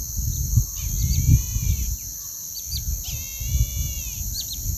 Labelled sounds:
Brahminy Kite (Haliastur indus)
- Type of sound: call
- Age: adult
- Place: Bengaluru, Bangalore Urban, Karnataka, India
- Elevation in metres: 850
- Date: 2022-01-18 09:00
- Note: Heard the call near to marsh habitat at the lake. There were common, green sandpipers and common snipe foraging there